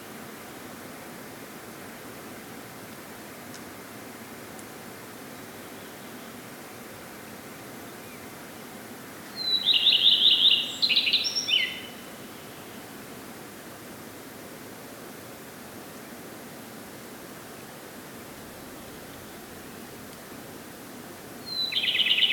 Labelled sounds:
Common Redstart (Phoenicurus phoenicurus)
- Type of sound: song